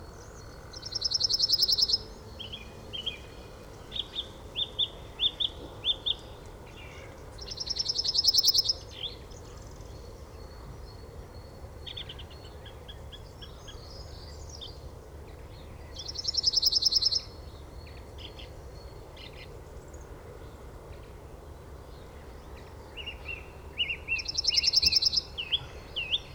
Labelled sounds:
Yellowhammer (Emberiza citrinella)
- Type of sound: song
- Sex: male
- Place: Quesnoy-sur-Deûle, Nord, Hauts-de-France, France
- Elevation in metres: 20
- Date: 2021-03-06 09:00